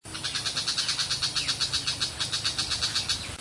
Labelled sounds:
Brown Shrike (Lanius cristatus)
- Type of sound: call
- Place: Tambon Mae Tha, Amphoe Mae Tha, Chang Wat Lampang, Thailand
- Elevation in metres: 260
- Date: 2017-09-12 17:00